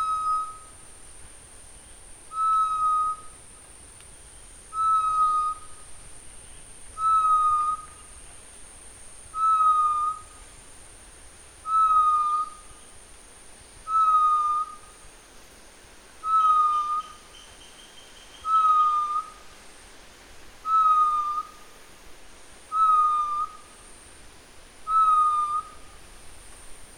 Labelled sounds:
Tawny-faced Quail (Rhynchortyx cinctus)
- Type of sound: call